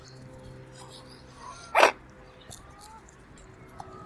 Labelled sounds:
Mute Swan (Cygnus olor)
- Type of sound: call
- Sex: male
- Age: adult
- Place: Neckarwiese, Heidelberg, Baden-Württemberg, Germany
- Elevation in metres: 110
- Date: 2023-04-30 10:21